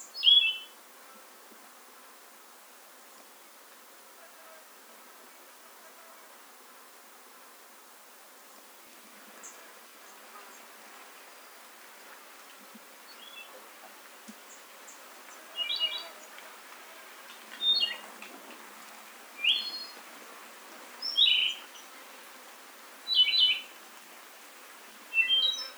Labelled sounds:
Andean Solitaire (Myadestes ralloides)
- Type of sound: song